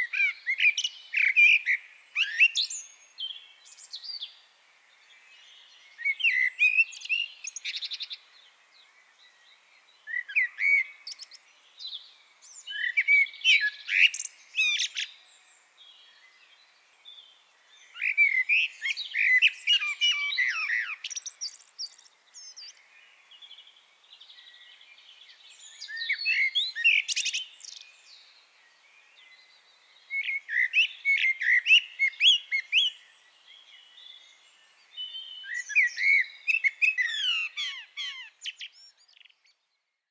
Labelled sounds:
Common Blackbird (Turdus merula)
- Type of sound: song